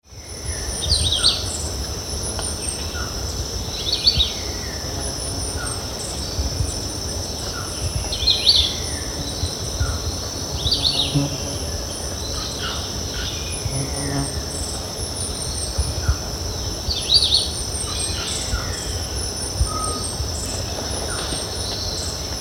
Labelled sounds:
Ecuadorian Piedtail (Phlogophilus hemileucurus)
- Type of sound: call
- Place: Morona-Santiago: e-slope Cord. de Cutucú: Uuntsuants, Ecuador
- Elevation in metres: 900
- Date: 2002-01-26 6:45